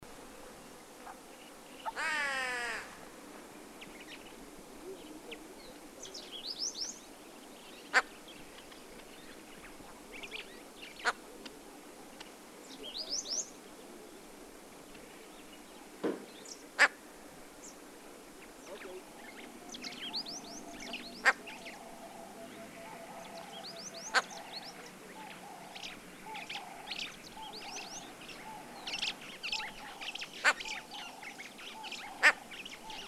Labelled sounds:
White-bellied Go-away-bird (Crinifer leucogaster)
- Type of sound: call
- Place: Namanga Bus Station (near Namanga), Namanga, Kajiado County, Kenya
- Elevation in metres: 1300
- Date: 1999-09-03 11:30